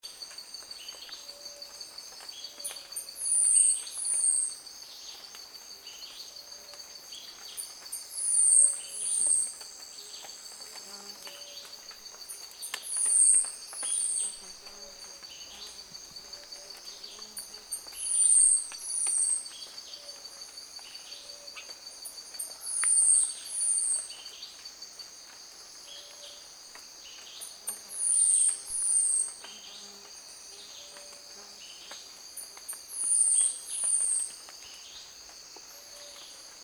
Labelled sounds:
Pectoral Sparrow (Arremon taciturnus)
- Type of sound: song
- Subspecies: taciturnus
- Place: Saül, French Guiana
- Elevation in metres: 220
- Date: 2015-02-24 06:33